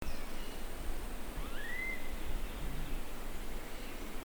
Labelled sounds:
Black-faced Cotinga (Conioptilon mcilhennyi)
- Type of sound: song
- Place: Ramal Seringal Cachoeira, Xapuri, Acre, Brazil
- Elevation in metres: 260
- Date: 2013-06-28 09:30